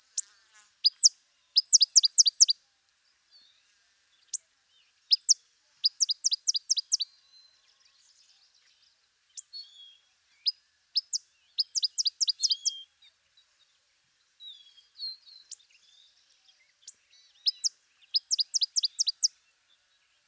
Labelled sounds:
Bridled Sparrow (Peucaea mystacalis)
- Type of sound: song
- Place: San Pablo Etla, San Pablo Etla, Oaxaca, Mexico
- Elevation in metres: 1700
- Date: 2021-06-06 08:30